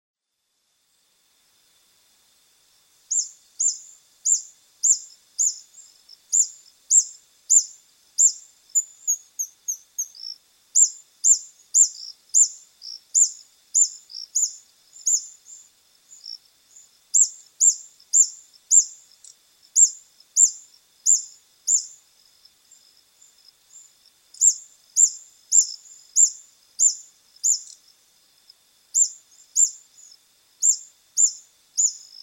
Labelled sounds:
White-bellied Hummingbird (Elliotomyia chionogaster)
- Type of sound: song
- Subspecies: hypoleuca
- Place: Serrania de Acambuco, Tartagal, Salta, Argentina
- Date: 2005-03-25